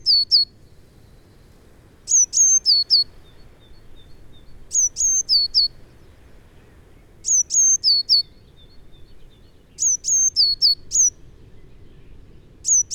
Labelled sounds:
Eurasian Blue Tit (Cyanistes caeruleus)
- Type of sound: song